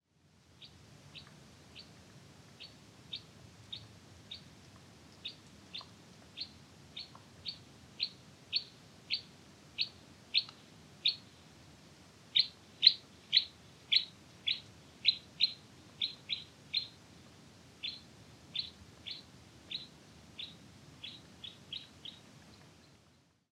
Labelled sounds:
Red Crossbill (Loxia curvirostra)
- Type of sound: flight call
- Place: Bullmark, Umeå Municipality, Västerbotten County, Sweden
- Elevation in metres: 70
- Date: 2024-03-10 10:00